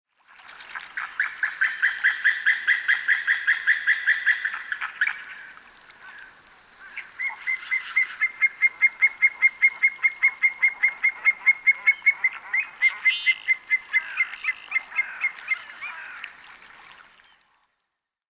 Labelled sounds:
White-tailed Eagle (Haliaeetus albicilla)
- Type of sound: song
- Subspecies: albicilla
- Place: Gmina Serock (near Serock), Powiat legionowski, Mazowieckie, Poland
- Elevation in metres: 110
- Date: 2021-01-29 12:00